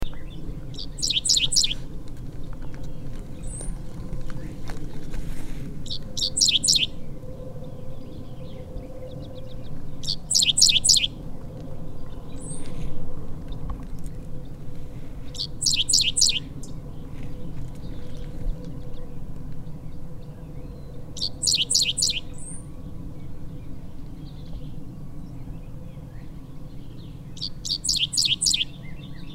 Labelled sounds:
Dickcissel (Spiza americana)
- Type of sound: song
- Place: Konza Prairie Nature Preserve, Riley County, Kansas, United States
- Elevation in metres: 320
- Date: 2017-05-12 07:51
- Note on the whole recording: Natural song from bird in tallgrass. Silence gap bridges about 30 seconds as bird relocated